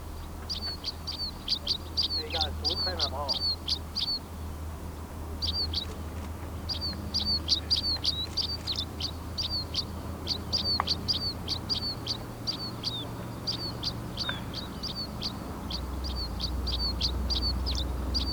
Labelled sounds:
Rufous-necked Snowfinch (Pyrgilauda ruficollis)
- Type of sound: song
- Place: Golog, Qinghai, China
- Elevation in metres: 4500
- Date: 2013-06-07 13:00
- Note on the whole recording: Approx. location, Er La pass